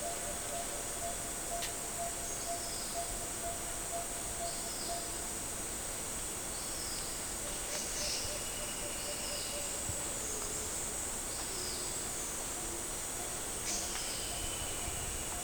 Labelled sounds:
Philippine Dwarf Kingfisher (Ceyx melanurus)
- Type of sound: call